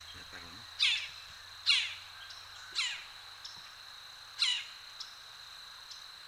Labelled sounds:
Bronze-winged Woodpecker (Colaptes aeruginosus)
- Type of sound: song
- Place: Аројо Секо, Xico, Veracruz, Mexico
- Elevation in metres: 1400
- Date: 2021-01-18 08:30